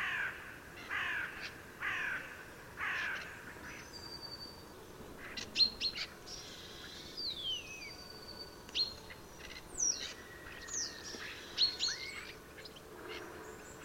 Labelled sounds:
Common Starling (Sturnus vulgaris)